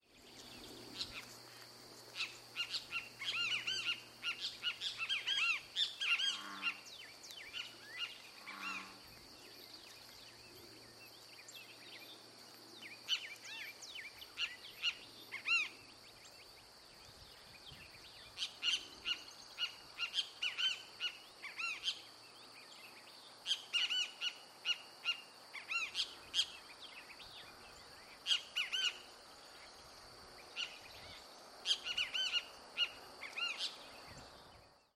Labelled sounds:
Great Kiskadee (Pitangus sulphuratus)
- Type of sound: call, song
- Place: Aransas NWR, Aransas Co.TX, United States
- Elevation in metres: 0
- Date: 2017-04-07 09:00